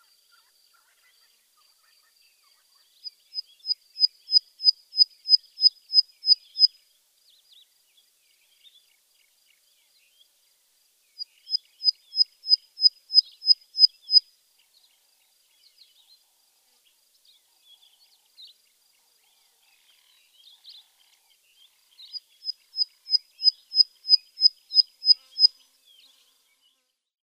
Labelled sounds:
Neddicky (Cisticola fulvicapilla)
- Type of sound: song